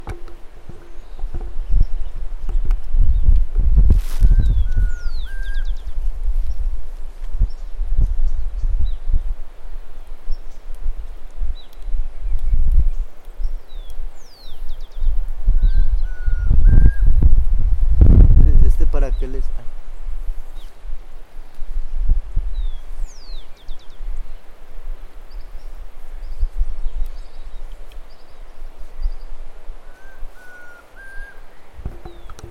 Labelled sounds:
Chestnut-crowned Antpitta (Grallaria ruficapilla)
- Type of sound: song
- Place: Angostura, Antioquia, Colombia
- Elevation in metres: 1900
- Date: 2016-04-08 08:00
- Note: One individual was foraging alone in the ground on interior of secondary forest. Recording distance was prob 30 meters or more